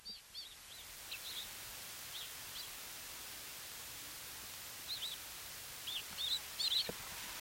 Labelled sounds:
Grey-crowned Rosy Finch (Leucosticte tephrocotis)
- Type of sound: call
- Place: Babb, Glacier County, Montana, United States
- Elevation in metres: 1600
- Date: 2017-10-27 16:59